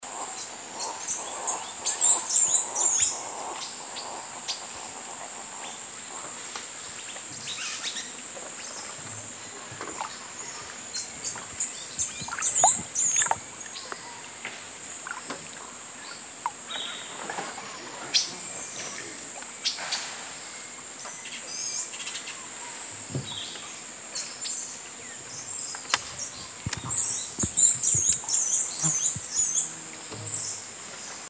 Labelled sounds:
Grey-headed Tanager (Eucometis penicillata)
- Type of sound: song
- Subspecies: penicillata
- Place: Base do Aliança, Parque Nacional do Viruá, Caracaraí, Roraima, Brazil
- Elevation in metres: 50
- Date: 2010-12-06 14:00